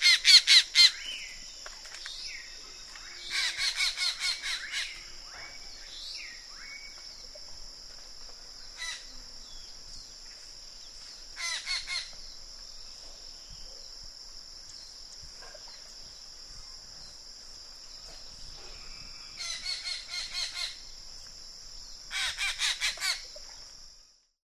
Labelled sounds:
Bushy-crested Jay (Cyanocorax melanocyaneus)
- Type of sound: call